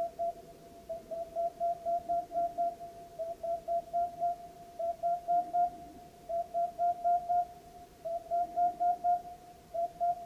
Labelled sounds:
Boreal Owl (Aegolius funereus)